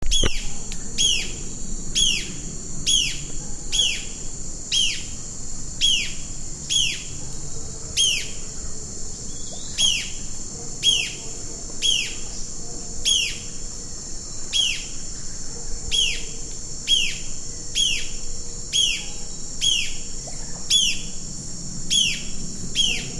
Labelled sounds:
White-eared Jacamar (Galbalcyrhynchus leucotis)
- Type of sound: call
- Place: Rio Caucayà, Puerto Leguízamo, Putumayo, Colombia
- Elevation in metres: 190
- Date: 2016-02-01 08:30